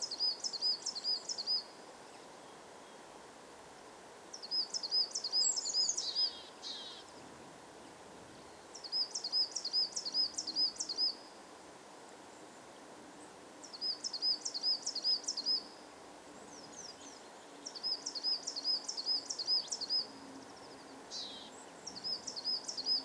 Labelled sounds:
Coal Tit (Periparus ater)